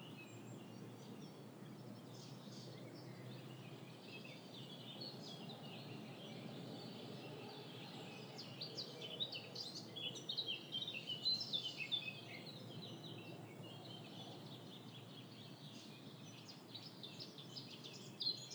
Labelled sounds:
Eurasian Blackcap (Sylvia atricapilla)